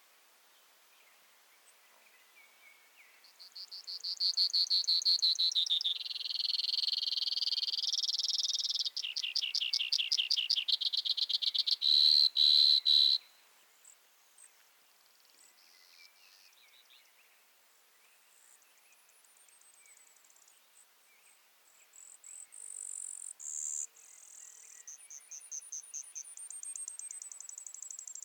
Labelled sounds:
Brewer's Sparrow (Spizella breweri)
- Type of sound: song